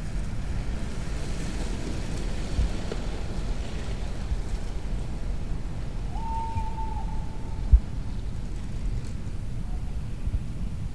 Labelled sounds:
Tawny Owl (Strix aluco)
- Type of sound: song